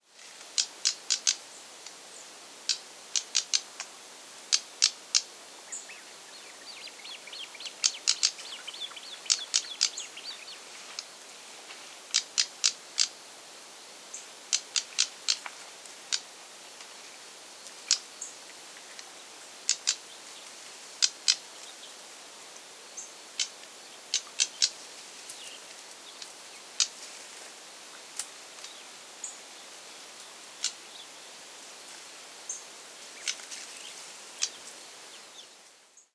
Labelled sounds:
Black-browed Reed Warbler (Acrocephalus bistrigiceps)
- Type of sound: call
- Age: adult
- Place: 延庆野鸭湖湿地公园, Beijing, Beijing, China
- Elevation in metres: 60
- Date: 2022-09-24 17:21